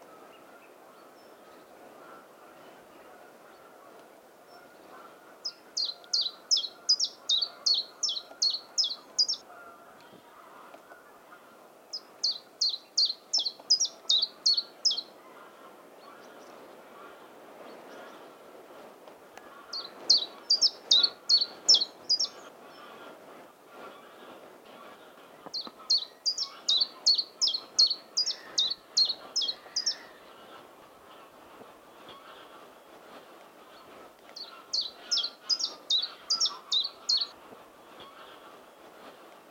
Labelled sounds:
Common Chiffchaff (Phylloscopus collybita)
- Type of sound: song